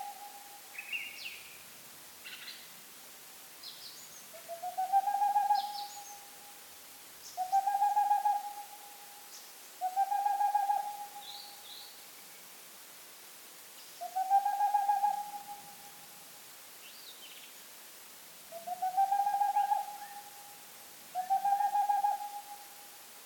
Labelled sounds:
Boreal Owl (Aegolius funereus)
- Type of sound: song